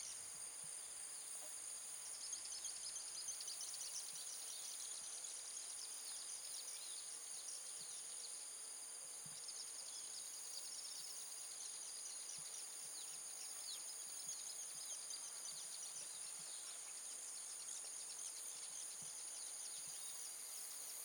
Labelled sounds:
Glossy Swiftlet (Collocalia esculenta)
- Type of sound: call